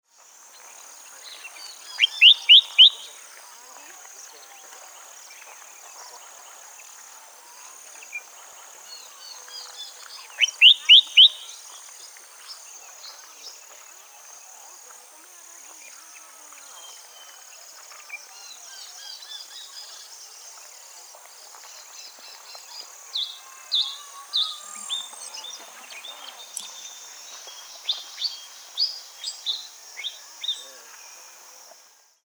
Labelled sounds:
Red-faced Cisticola (Cisticola erythrops)
- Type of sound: song
- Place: Sempaya, Semuliki National Park, Bundibugyo, Western Region, Uganda
- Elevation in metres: 700
- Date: 2015-03-09 07:52
- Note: Habitat: field, secondary evergreen forest